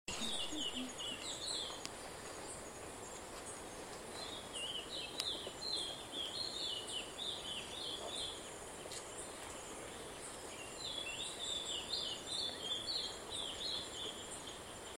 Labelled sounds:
Malagasy White-eye (Zosterops maderaspatanus)
- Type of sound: call
- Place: Chez Aroll, Masoala NP, Madagascar
- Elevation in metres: 200
- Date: 2013-11-09 17:30